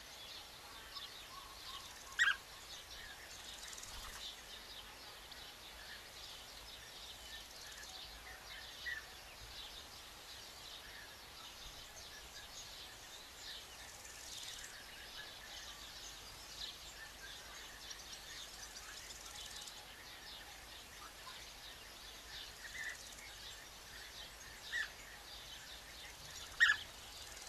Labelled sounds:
European Bee-eater (Merops apiaster)